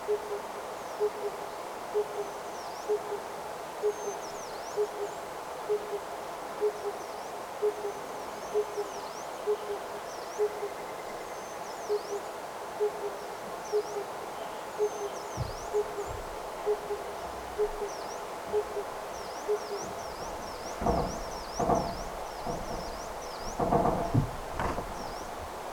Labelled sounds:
Oriental Cuckoo (Cuculus optatus)
- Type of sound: song